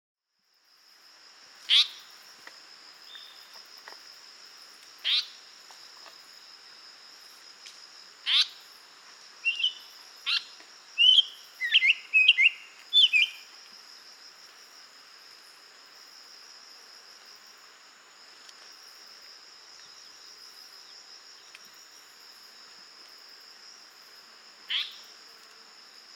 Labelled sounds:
Japanese Paradise Flycatcher (Terpsiphone atrocaudata)
- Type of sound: call and song
- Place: Yambaru area, Okinawa, Japan
- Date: 2015-05-28 16:00